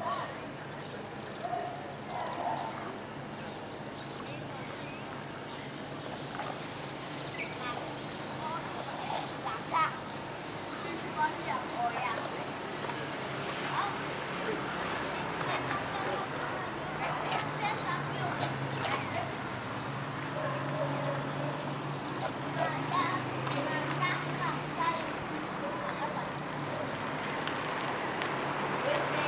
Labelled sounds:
African Palm Swift (Cypsiurus parvus)
- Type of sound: flight call